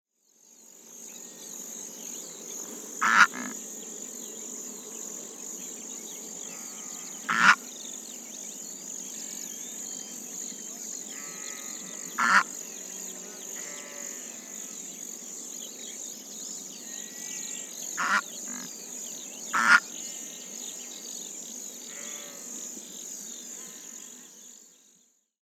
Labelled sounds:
Cape Barren Goose (Cereopsis novaehollandiae)
- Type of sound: call
- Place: Waterhouse Conservation Area, Tasmania, Australia
- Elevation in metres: 10
- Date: 2020-11-23 09:30